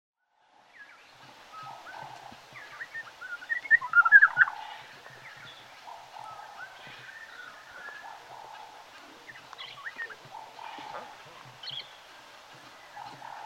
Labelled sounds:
Rockrunner (Achaetops pycnopygius)
- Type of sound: song
- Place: Erongo Wilderness Lodge, Namibia
- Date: 2016-11-12 6:30